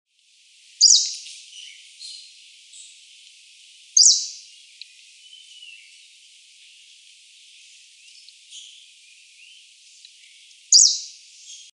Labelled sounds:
Greenish Warbler (Phylloscopus trochiloides)
- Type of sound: call
- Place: Bangaluru, Karnataka, India
- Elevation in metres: 920
- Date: 2007-01-04